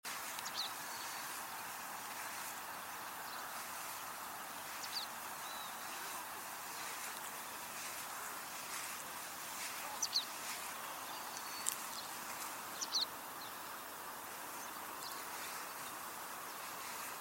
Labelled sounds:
White Wagtail (Motacilla alba)
- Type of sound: call
- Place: Estuário do Âncora, Caminha, Viana do Castelo, Portugal
- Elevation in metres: 0
- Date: 2021-12-12 09:53